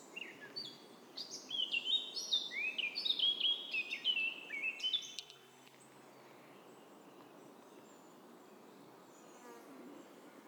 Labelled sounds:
Eurasian Blackcap (Sylvia atricapilla)